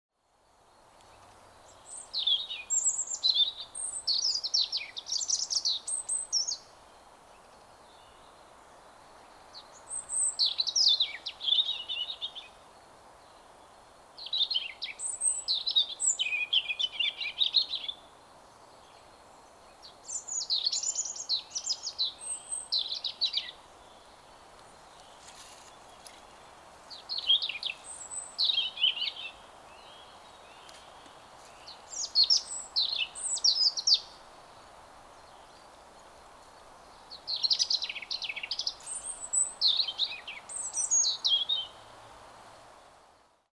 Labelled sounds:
European Robin (Erithacus rubecula)
- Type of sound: song
- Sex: male
- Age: adult
- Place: Kolodno, Knyszynska Forest, Poland
- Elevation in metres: 130
- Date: 2024-04-01 10:30
- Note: habitat: temperate mixed forest; behaviour: male singing from an oak tree